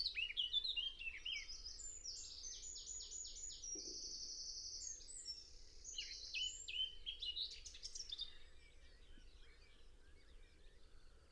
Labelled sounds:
Eurasian Blackcap (Sylvia atricapilla)